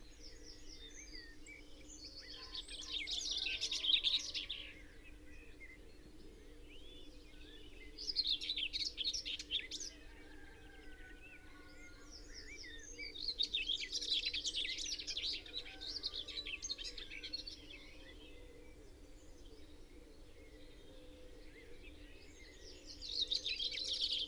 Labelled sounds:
Common Whitethroat (Curruca communis)